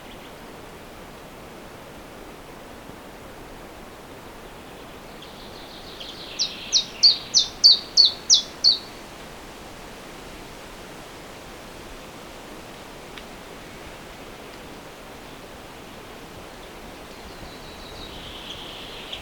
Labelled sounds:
Iberian Chiffchaff (Phylloscopus ibericus)